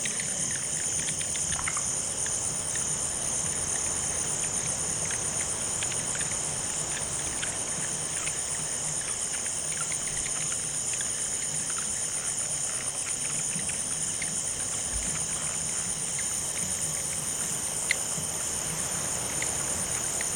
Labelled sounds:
Common Skittering Frog (Euphlyctis cyanophlyctis)